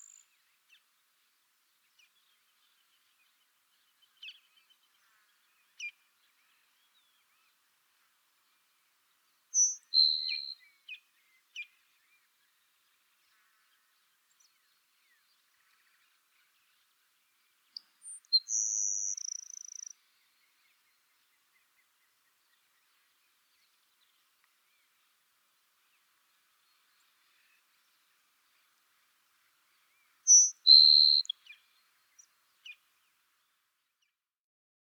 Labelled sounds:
Grassland Sparrow (Ammodramus humeralis)
- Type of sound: song